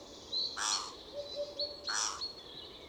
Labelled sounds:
Eurasian Hoopoe (Upupa epops)
- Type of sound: call, flight call, raspy call
- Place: Fontainebleau, Seine-et-Marne, Île-de-France, France
- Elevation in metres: 130
- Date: 2020-05-18 06:00